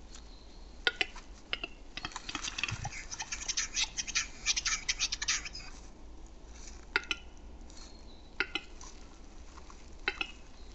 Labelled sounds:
Western Capercaillie (Tetrao urogallus)